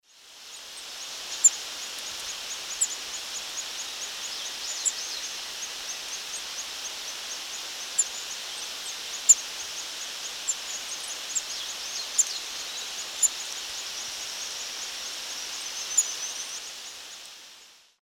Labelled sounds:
Black-chested Mountain Tanager (Cnemathraupis eximia)
- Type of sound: call
- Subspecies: chloronota
- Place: Pichincha: Yanacocha, Volcán Pichincha, Ecuador
- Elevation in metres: 3500